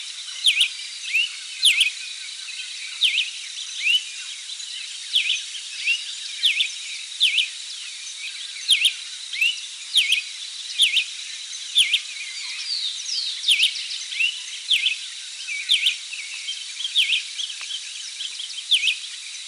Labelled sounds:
Red Tanager (Piranga flava)
- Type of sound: song
- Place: Arapey Chico, Departamento de Salto, Uruguay
- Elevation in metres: 100
- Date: 2005-11-14 10:00